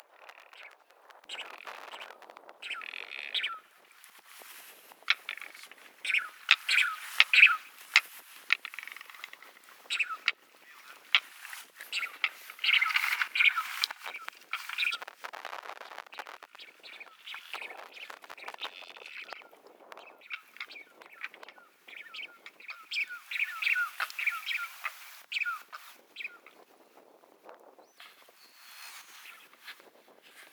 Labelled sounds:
Falkland Steamer Duck (Tachyeres brachypterus)
- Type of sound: call
- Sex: female
- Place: West Point Island, Falkland Islands, United Kingdom
- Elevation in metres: 10
- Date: 2019-02-19 10:00
- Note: A friendly interaction between two of the three pairs of Falkland Steamer Ducks close to a rocky shore of West Point Island. The first pair is calling and swimming south along the shore land before passing a second pair swimming north, with both pairs calling as they pass each other in the last calls of the recording